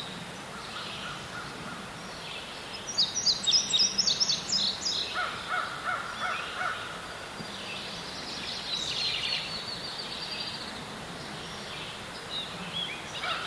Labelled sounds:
Indigo Bunting (Passerina cyanea)
- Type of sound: song